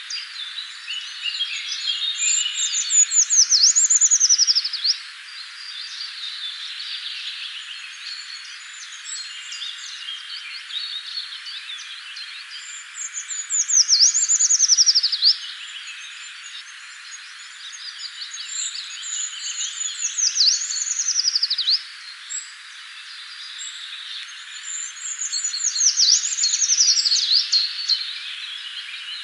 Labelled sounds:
Eurasian Treecreeper (Certhia familiaris)
- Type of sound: song